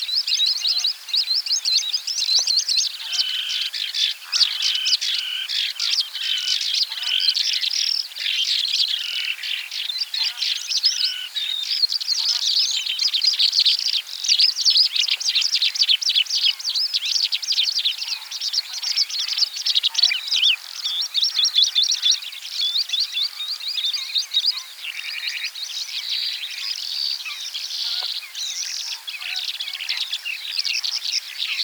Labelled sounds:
Calandra Lark (Melanocorypha calandra)